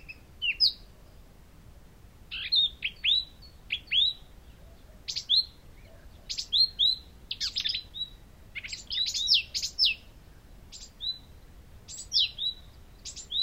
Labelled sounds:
Marsh Warbler (Acrocephalus palustris)
- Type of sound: song